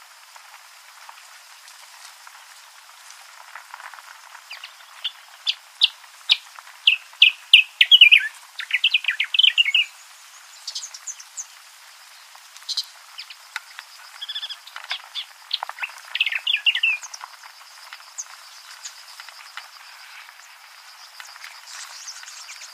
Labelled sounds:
Moustached Grass Warbler (Melocichla mentalis)
- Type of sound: song